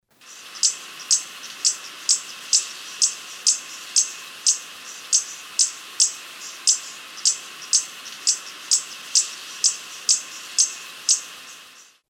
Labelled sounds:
Sparkling Violetear (Colibri coruscans)
- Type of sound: song
- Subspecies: coruscans
- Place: Azuay: Cajas NP (low), Ecuador
- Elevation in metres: 3100